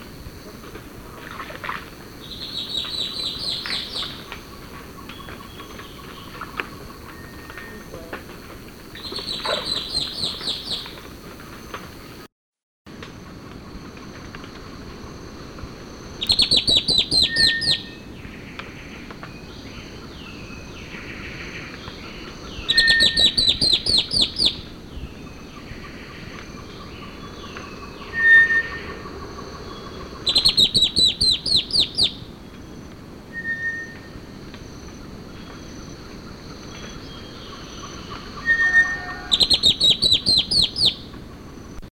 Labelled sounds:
Black-throated Antbird (Myrmophylax atrothorax)
- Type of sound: song